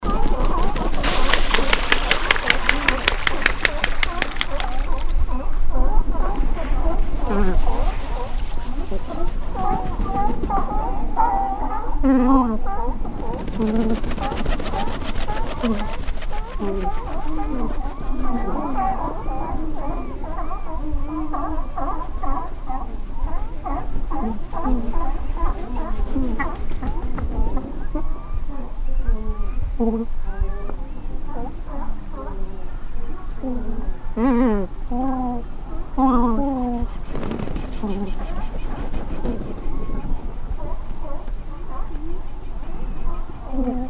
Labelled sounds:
Pelagic Cormorant (Urile pelagicus)
- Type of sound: call
- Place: Helliwell Park, Hornby Island, British Columbia, Canada
- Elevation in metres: 0
- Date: 2015-01-01 16:52
- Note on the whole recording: Vocalizations from ~40 birds arriving at night roost on cliffs at dusk, recorded from clifftop. Vocalizing birds were perched on cliffs. This is recording # 1 out of 4 recordings at this time and location. Many individuals can be heard arriving and departing the cliff site in earlier recordings near dusk, while the pace of arrivals and departures slows in later recordings. California Sea Lions in background